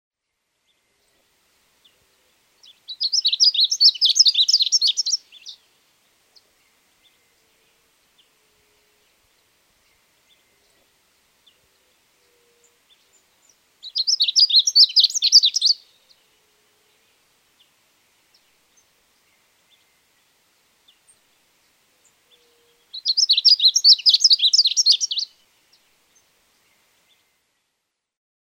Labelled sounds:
Glaucous-blue Grosbeak (Cyanoloxia glaucocaerulea)
- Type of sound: song
- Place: Estancia El Potrero, Gualeguaychu, Entre Rios, Argentina